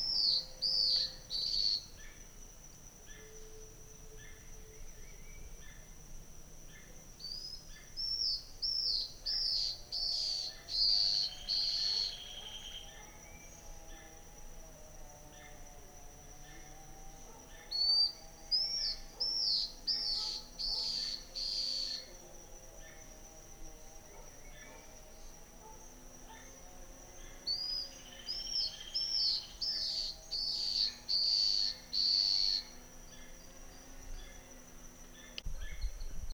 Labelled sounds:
Scaled Antbird (Drymophila squamata)
- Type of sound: song